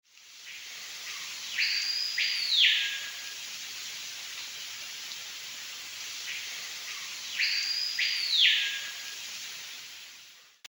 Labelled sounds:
Screaming Piha (Lipaugus vociferans)
- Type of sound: song
- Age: adult
- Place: Cantá, Roraima, Brazil
- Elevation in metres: 80
- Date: 2022-01-12 14:00